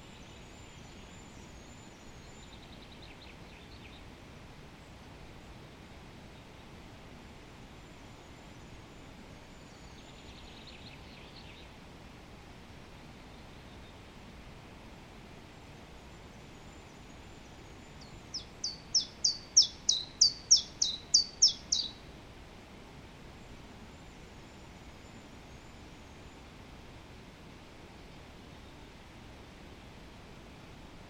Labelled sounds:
Common Chiffchaff (Phylloscopus collybita)
- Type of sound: song